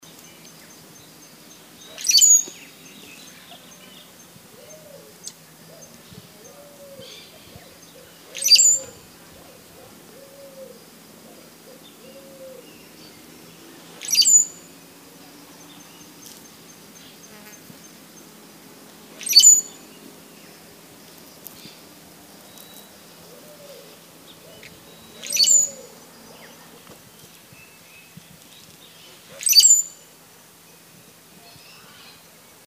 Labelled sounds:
Screaming Cowbird (Molothrus rufoaxillaris)
- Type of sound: call
- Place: Unaí, Minas Gerais, Brazil
- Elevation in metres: 660
- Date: 2011-07-17 09:25
- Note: One individual vocalizing and displaying amongst a group of Chopi Blackbirds Gnorimopsar chopi